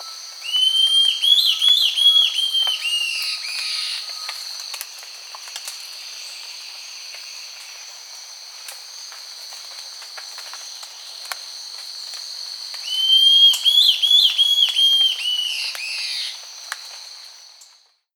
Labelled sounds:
Hairy-crested Antbird (Rhegmatorhina melanosticta)
- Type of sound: call, song
- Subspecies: melanosticta
- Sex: male
- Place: Parque Nacional Yasuní, Orellana, Ecuador
- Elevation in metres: 240
- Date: 2019-07-06 07:30